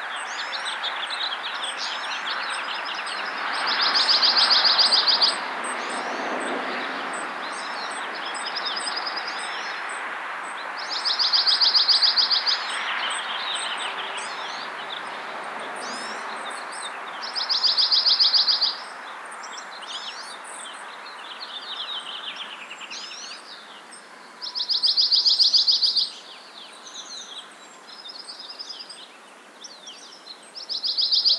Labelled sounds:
Dark-eyed Junco (Junco hyemalis)
- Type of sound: song